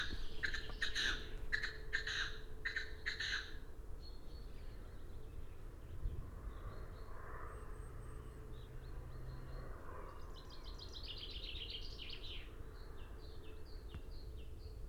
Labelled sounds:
Red-legged Partridge (Alectoris rufa)
- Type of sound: call
- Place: Ryedale District (near West Lutton), North Yorkshire, England, United Kingdom
- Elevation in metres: 100
- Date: 2016-03-07 06:59
- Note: Red-legged partridge territorial call ..? not filtered ... parabolic ... windy